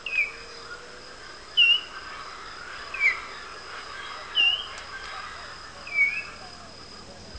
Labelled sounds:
Orange Oriole (Icterus auratus)
- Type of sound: song?
- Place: Uxmal Ruins, Yucatan, Yucatan, Mexico
- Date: 1998-11-28 07:00
- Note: ID certainty 80%. Alternatively this could be Yellow-backed Oriole, but whistles are quite short, hesitant and quite high-pitched (up to above 3kHz). (Archiv. tape 71 side A track 32 seq. B)